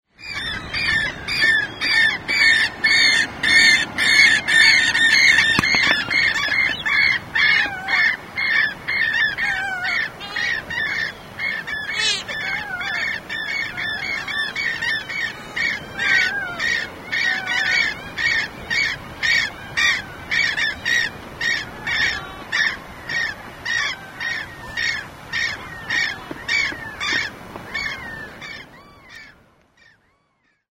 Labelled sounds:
Andean Gull (Chroicocephalus serranus)
- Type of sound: flight call
- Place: Callao, Peru
- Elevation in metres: 0
- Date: 2008-07-04 07:00
- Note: Calls from a pair, given in flight. These individuals were part of a large flock of 600+. Some vocalizations from Belcher's Gull audible in the background. Some electric interference or feedback is audible on this cut